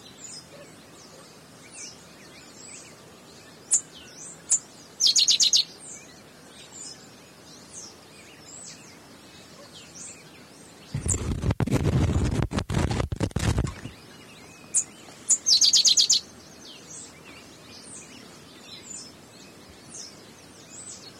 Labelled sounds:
Pale-headed Brushfinch (Atlapetes pallidiceps)
- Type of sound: subsong